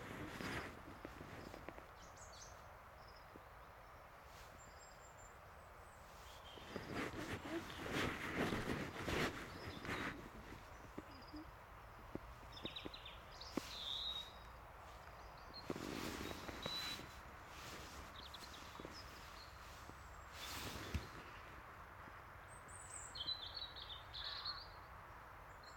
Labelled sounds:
Common Firecrest (Regulus ignicapilla)
- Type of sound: call